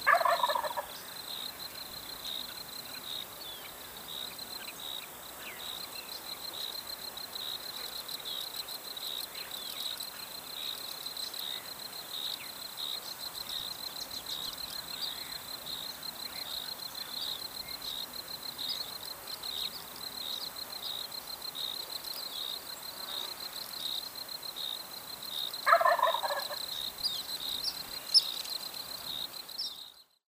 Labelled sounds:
Wild Turkey (Meleagris gallopavo)
- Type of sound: song